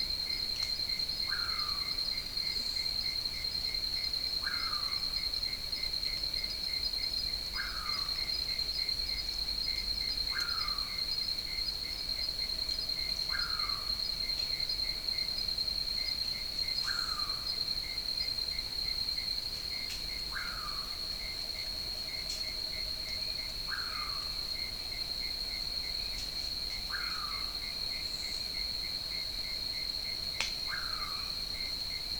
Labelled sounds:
Ocellated Poorwill (Nyctiphrynus ocellatus)
- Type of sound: song